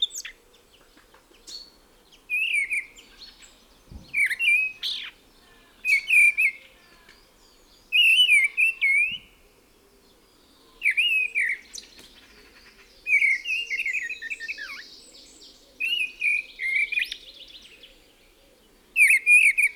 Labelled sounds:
Mistle Thrush (Turdus viscivorus)
- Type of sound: song